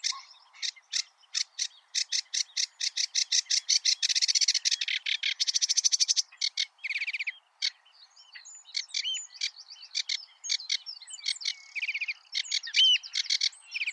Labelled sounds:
Sedge Warbler (Acrocephalus schoenobaenus)
- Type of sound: song